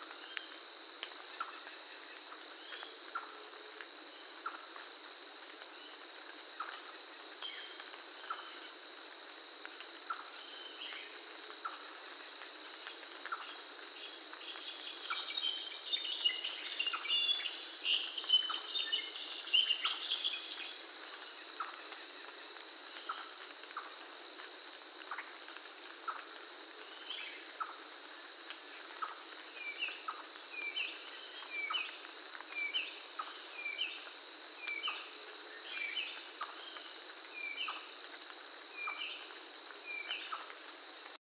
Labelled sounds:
Grey-collared Becard (Pachyramphus major)
- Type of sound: song